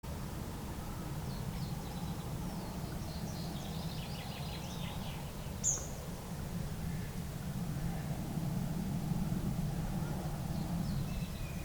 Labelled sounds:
Tree Pipit (Anthus trivialis)
- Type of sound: call
- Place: Gornomariyskiy Rayon, Mari El Republic, Russian Federation
- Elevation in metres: 60
- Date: 2018-05-12 05:30